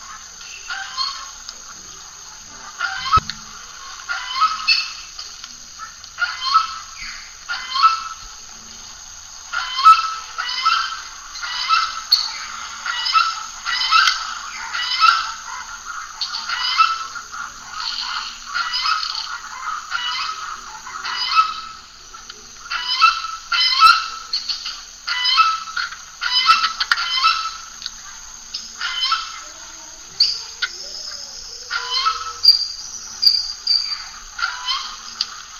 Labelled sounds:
Chestnut-winged Chachalaca (Ortalis garrula)
- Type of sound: alarm call
- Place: Tarazá, Antioquia, Colombia
- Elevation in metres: 180
- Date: 2016-02-03 09:00
- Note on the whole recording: A member of a flock emiting this alarm call from canopy. The recording was edited and was recorded with a sony voice recorder ICD.BX140. . Recording distance was 10 meters